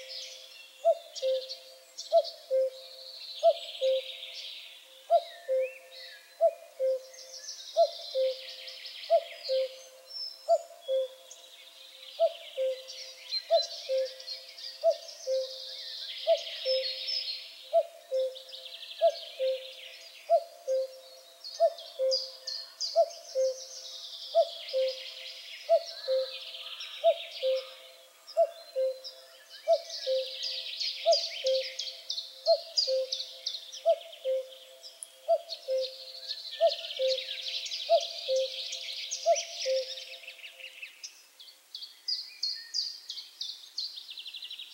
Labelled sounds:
Common Cuckoo (Cuculus canorus)